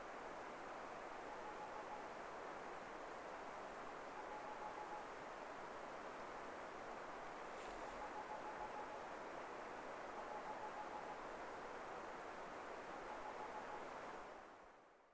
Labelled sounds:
Boreal Owl (Aegolius funereus)
- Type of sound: song
- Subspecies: funereus
- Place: Valleraugue, Gard, Occitanie, France
- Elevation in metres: 1300
- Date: 2019-03-21 20:00